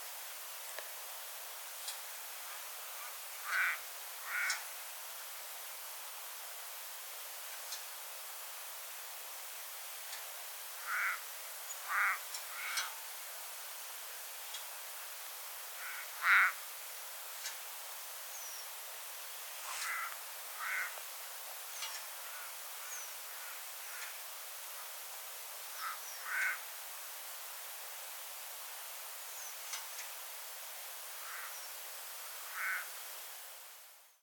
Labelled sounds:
Little Crow (Corvus bennetti)
- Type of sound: flight call